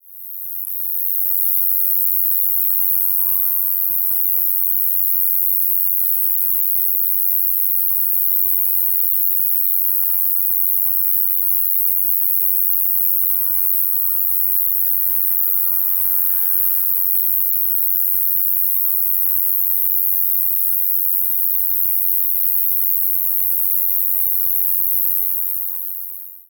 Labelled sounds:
Large Conehead (Ruspolia nitidula)
- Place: Arrondissement d'Arles (near Saintes-Maries-de-la-Mer), Bouches-du-Rhône, Provence-Alpes-Côte d'Azur, France
- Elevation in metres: 0
- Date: 2021-09-13 21:10